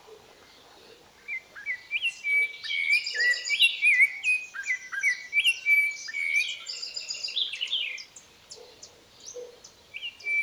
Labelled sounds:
Rufous-bellied Thrush (Turdus rufiventris)
- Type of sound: song